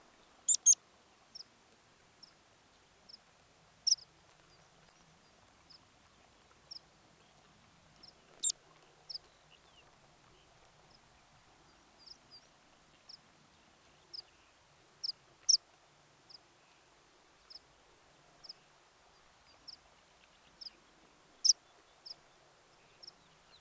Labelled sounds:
Meadow Pipit (Anthus pratensis)
- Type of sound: call
- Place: Flank of East Mill Tor, Dartmoor, Devon, England, United Kingdom
- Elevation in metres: 420
- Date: 2019-05-24 05:45
- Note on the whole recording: Recorded using an Olympus LS-12 and Sennheiser ME66 down in a ditch to try to get out of the wind. The ditch formed part of the old Incline Target Carrier Railway on the eastern flank of East Mill Tor. I have edited out clicks from the microphone moving in the wind and reduced aircraft noise below 400 Hz. There are two meadow pipits: the nearer one calling less often than the further one. Both were perched in grasses on the top edge of the ditch